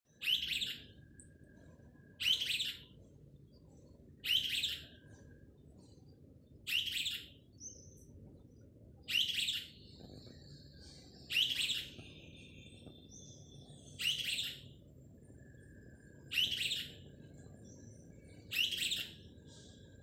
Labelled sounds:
Streaked Flycatcher (Myiodynastes maculatus)
- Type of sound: song
- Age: adult
- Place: Campinas, Campinas, São Paulo, Brazil
- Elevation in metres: 700
- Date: 2023-01-20 10:30
- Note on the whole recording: Urban area; perched atop a pitanga (Eugenia uniflora) tree